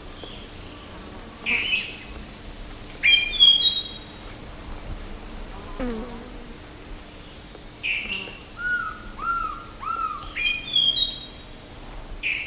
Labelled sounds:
Lawrence's Thrush (Turdus lawrencii)